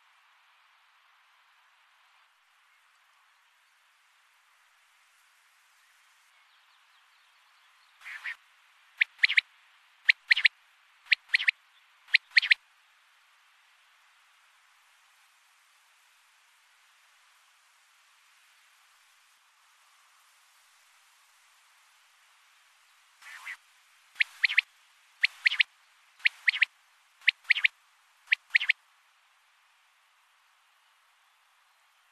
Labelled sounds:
Common Quail (Coturnix coturnix)